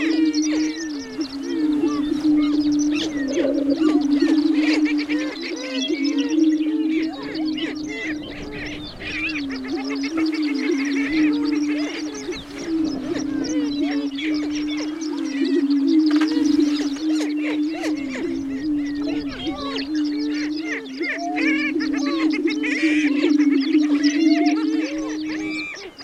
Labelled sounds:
Greater Prairie Chicken (Tympanuchus cupido)